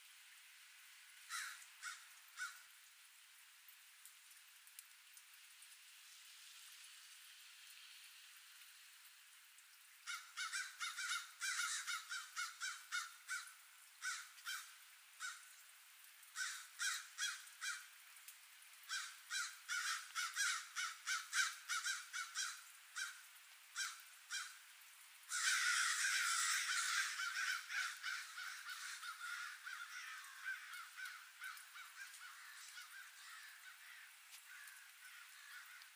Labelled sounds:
American Crow (Corvus brachyrhynchos)